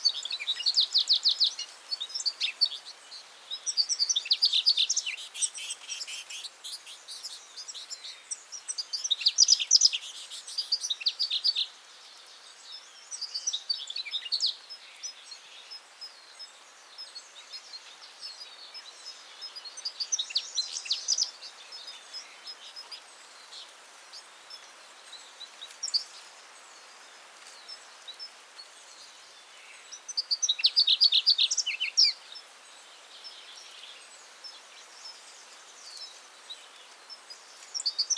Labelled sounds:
Lawrence's Goldfinch (Spinus lawrencei)